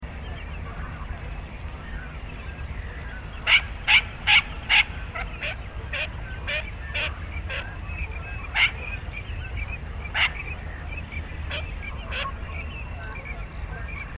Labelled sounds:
Green-winged Teal (Anas carolinensis)
- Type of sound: female barking
- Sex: female
- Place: Dividing Creek, NJ, United States
- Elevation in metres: 0
- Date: 2010-03-21